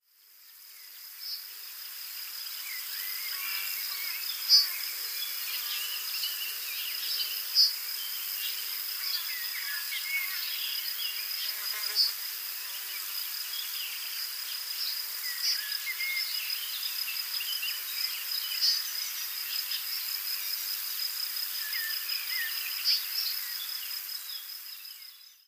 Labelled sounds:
Yellowhammer (Emberiza citrinella)
- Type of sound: call
- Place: Le Sappey, France
- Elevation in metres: 1000
- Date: 2011-06-13 14:45